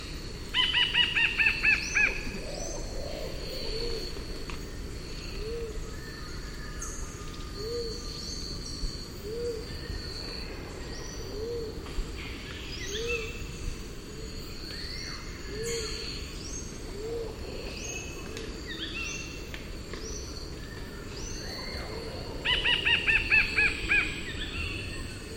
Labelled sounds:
Spot-tailed Sparrowhawk (Accipiter trinotatus)
- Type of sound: call
- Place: Sulawesi: Tangkoko hills, Indonesia
- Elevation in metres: 90
- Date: 2017-07-30 09:00